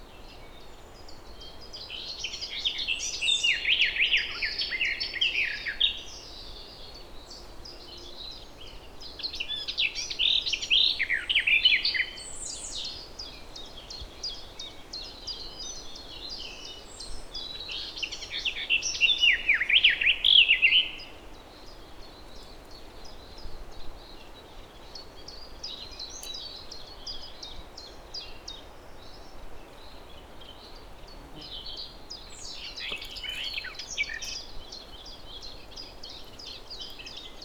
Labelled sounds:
Garden Warbler (Sylvia borin)
- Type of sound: song